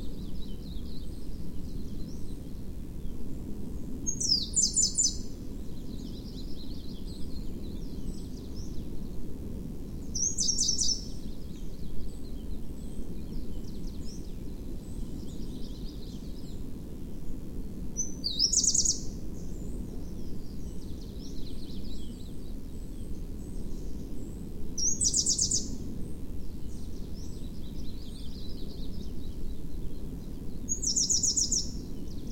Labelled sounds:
Rufous-capped Brushfinch (Atlapetes pileatus)
- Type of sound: song